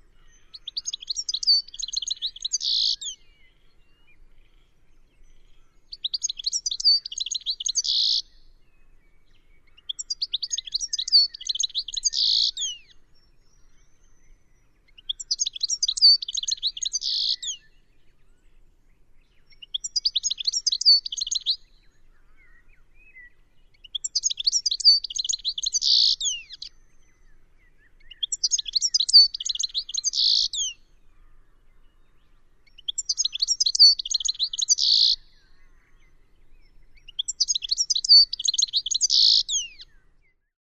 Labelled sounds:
European Goldfinch (Carduelis carduelis)
- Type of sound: song